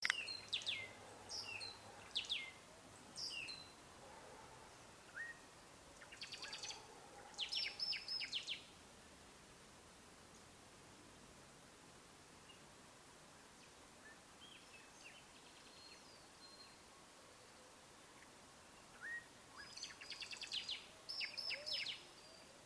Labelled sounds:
Scrub Blackbird (Dives warczewiczi)
- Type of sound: call, song
- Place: Guayaquil, Guayas, Ecuador
- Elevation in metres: 30
- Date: 2016-07-12 08:00
- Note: Amplified in Audacity